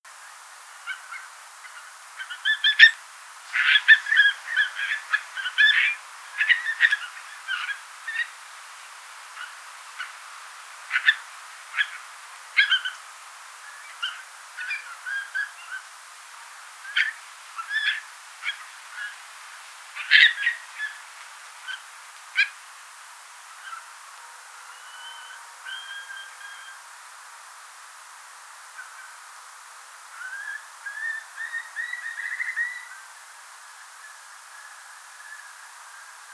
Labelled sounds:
Eurasian Curlew (Numenius arquata)
- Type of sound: flight call, nocturnal flight call, song, song flight
- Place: Arnhem, Arnhem, Gelderland, Netherlands
- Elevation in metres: 10
- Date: 2019-10-02 05:59